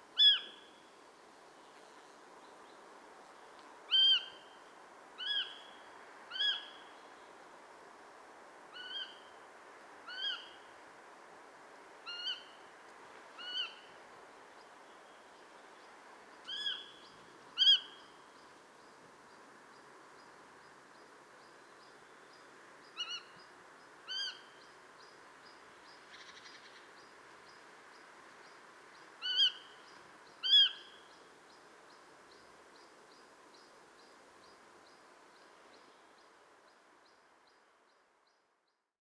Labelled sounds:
Eurasian Sparrowhawk (Accipiter nisus)
- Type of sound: alarm call